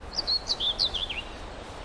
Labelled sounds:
Common Whitethroat (Curruca communis)
- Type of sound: song
- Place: Boletice, Český Krumlov, Jihočeský kraj, Czech Republic
- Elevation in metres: 850
- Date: 2019-06-09 08:00
- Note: time = unknow due to the error on the recorder; recording modifivation = no, habitat = wood edge